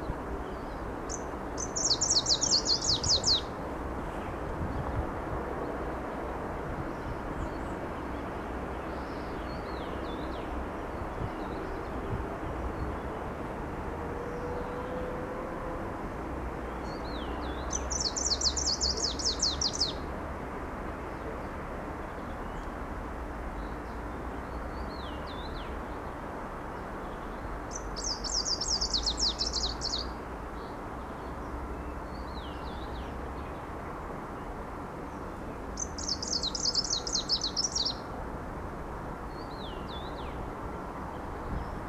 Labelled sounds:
Greenish Warbler (Phylloscopus trochiloides)
- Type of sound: song